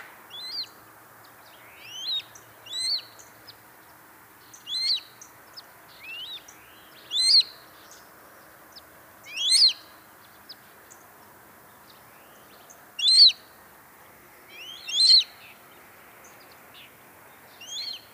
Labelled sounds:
Caspian Tern (Hydroprogne caspia)
- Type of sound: flight call